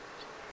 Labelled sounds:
Barn Swallow (Hirundo rustica)
- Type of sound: nocturnal flight call
- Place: Saint-Gervais-en-Belin, Sarthe, Pays de la Loire, France
- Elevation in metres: 50
- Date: 2021-08-16 21:24
- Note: Nocmig Olympus LS-P1 solo. Single clear call. Probably nocturnal flight call (previous call less loud)